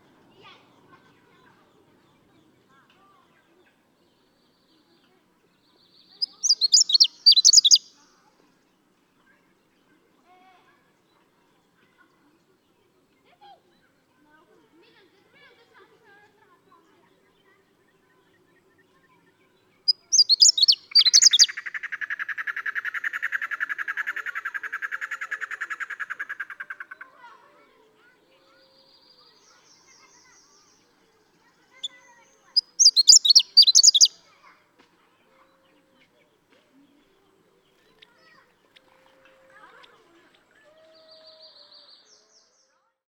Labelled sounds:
Souimanga Sunbird (Cinnyris sovimanga)
- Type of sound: song